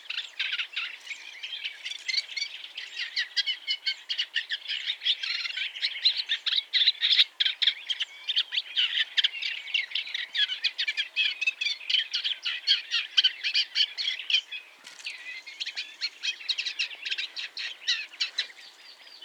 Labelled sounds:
Eurasian Reed Warbler (Acrocephalus scirpaceus)
- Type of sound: song